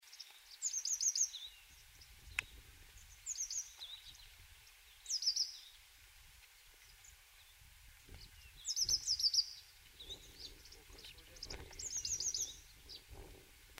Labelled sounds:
Rufous-vented Yuhina (Yuhina occipitalis)
- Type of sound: call, song
- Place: Mandala, India
- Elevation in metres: 3200
- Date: 2017-04-26 11:00